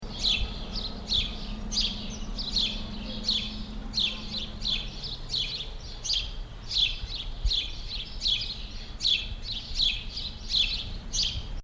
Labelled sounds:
Italian Sparrow (Passer italiae)
- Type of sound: call
- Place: Villar d'arêne, France
- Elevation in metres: 1600
- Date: 2007-05-21